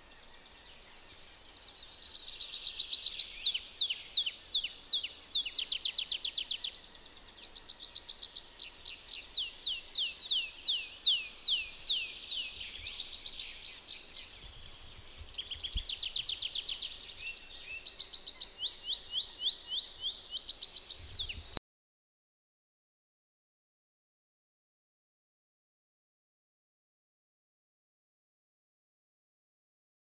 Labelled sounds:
Tree Pipit (Anthus trivialis)
- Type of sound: song